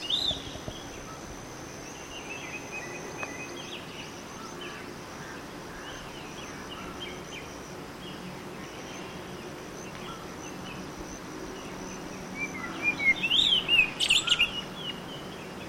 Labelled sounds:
Indian Blackbird (Turdus simillimus)
- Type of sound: song
- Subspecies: nigropileus
- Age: adult
- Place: Lonavla, Pune, Maharashtra, India
- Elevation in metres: 600
- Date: 2011-07-02 16:30